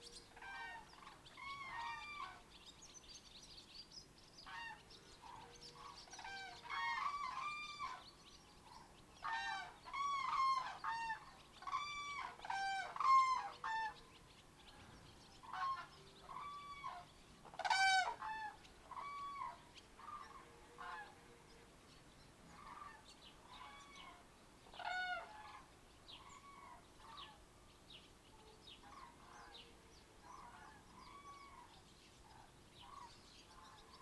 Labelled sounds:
Common Crane (Grus grus)
- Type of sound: flight call